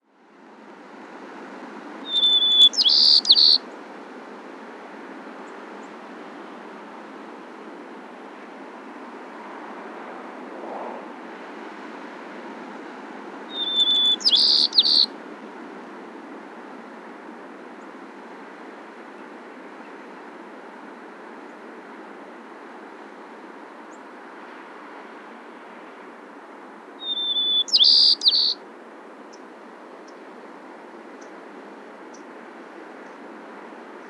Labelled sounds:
White-crowned Sparrow (Zonotrichia leucophrys)
- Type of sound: song
- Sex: male
- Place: Ragged Point, San Luis Obispo County, California, United States
- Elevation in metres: 10
- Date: 2022-01-14 10:32
- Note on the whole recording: This song is different than most of my other White-crowned Sparrow recordings near Morro Bay, for example XC550626 .(Sennheiser ME62 omni mic, 24 inch Roché parabola, Marantz PMD 661)